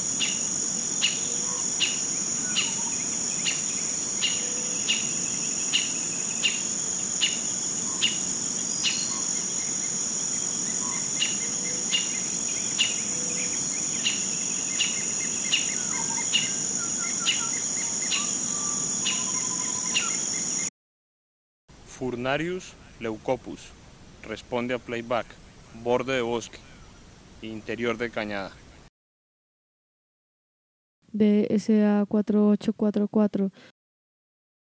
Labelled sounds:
Pale-legged Hornero (Furnarius leucopus)